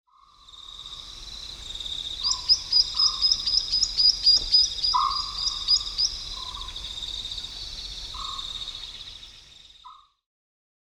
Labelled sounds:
Three-banded Plover (Charadrius tricollaris)
- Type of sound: call
- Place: Limpopo River, Botswana
- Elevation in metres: 550
- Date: 2023-09-04 22:30